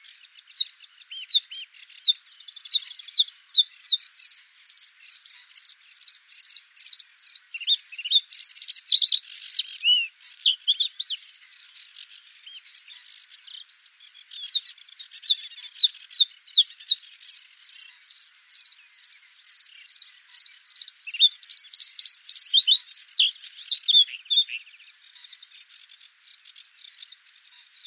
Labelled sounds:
Bluethroat (Luscinia svecica)
- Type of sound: song